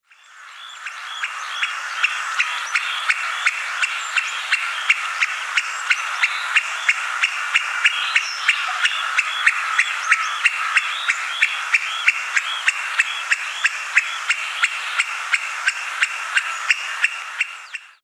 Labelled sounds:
Himalayan Woodpecker (Dendrocopos himalayensis)
- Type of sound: call
- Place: Shogran, Pakistan
- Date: 2005-07-29